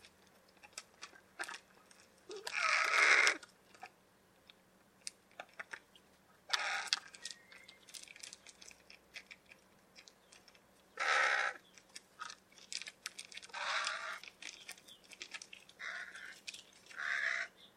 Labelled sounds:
Hooded Crow (Corvus cornix)